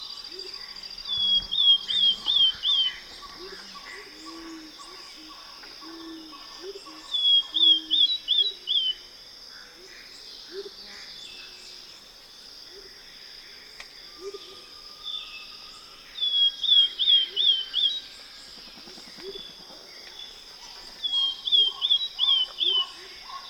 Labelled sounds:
Chestnut-crowned Becard (Pachyramphus castaneus)
- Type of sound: song
- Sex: male
- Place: Palestina, Baures, Itenez, Beni Department, Bolivia
- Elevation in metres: 170
- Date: 2020-11-12 07:00